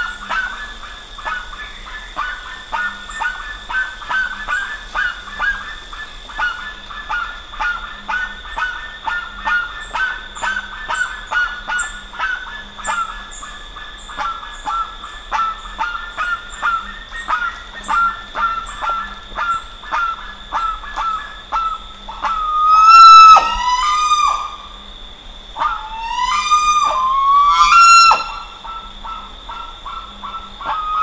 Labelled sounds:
Cauca Guan (Penelope perspicax)